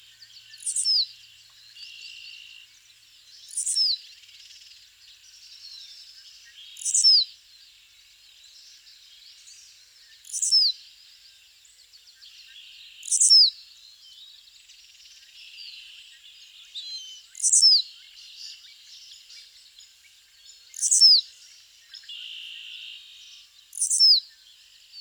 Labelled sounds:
Blue-black Grassquit (Volatinia jacarina)
- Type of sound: song
- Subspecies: splendens
- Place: Guadalupe Hidalgo, San Lorenzo Cacaotepec, Oaxaca, Mexico
- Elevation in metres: 1600
- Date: 2023-05-29 07:41